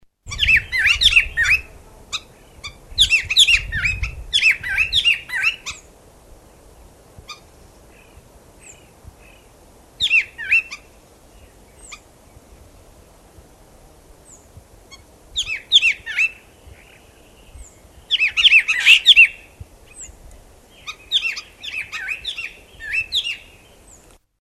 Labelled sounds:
Giant Babax (Pterorhinus waddelli)
- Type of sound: Song
- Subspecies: waddelli
- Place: Reting Monestary, Xizang, Tibet, China
- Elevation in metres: 4240
- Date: 2005-06-03